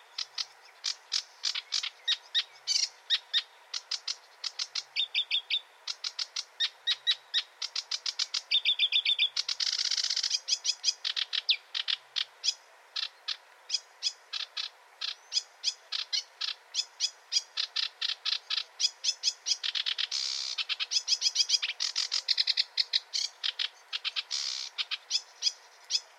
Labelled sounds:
Sedge Warbler (Acrocephalus schoenobaenus)
- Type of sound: song